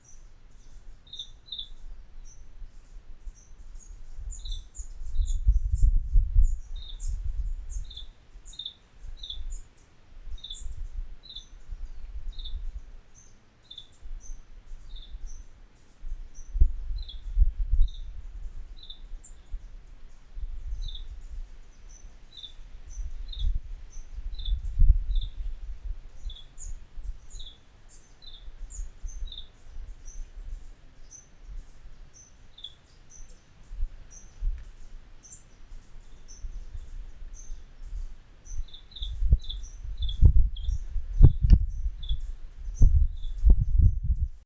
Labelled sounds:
Long-tailed Silky-flycatcher (Ptiliogonys caudatus)
- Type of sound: song
- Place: Finca Lerida, Chiriqui Province, Panama
- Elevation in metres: 1800
- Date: 2017-11-28 10:36
- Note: Singing from a thickly leafed tree out of view. This is one of the birds recorded in XC395006